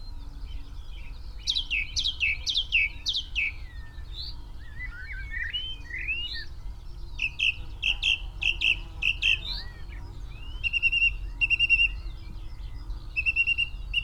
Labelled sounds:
Song Thrush (Turdus philomelos)
- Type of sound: song